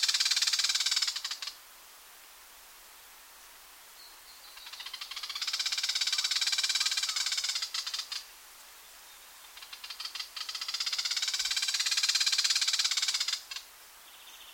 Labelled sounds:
Buff-browed Foliage-gleaner (Syndactyla rufosuperciliata)
- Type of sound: song